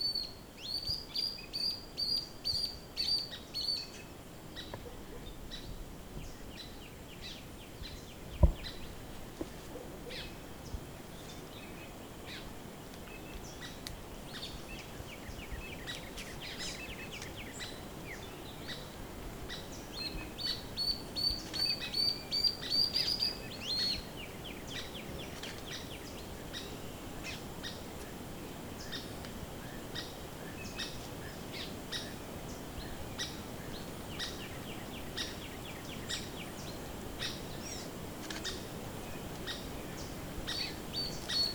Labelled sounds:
Pied Puffbird (Notharchus tectus)
- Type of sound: song